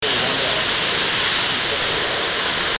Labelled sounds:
Water Pipit (Anthus spinoletta)
- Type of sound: flight call
- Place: Nabben, Falsterbo, Sweden
- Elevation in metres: 0
- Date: 2022-10-25 07:59